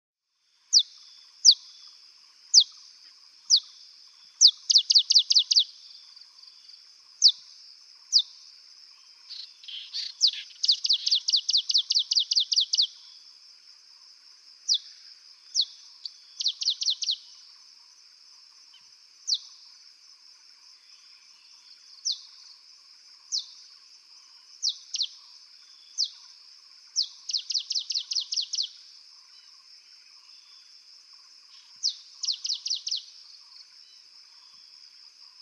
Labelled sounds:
Rufescent Prinia (Prinia rufescens)
- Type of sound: call, song
- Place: Base of new road to Fraser's Hill. The Gap, Pahang, Malaysia
- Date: 2014-05-28 09:00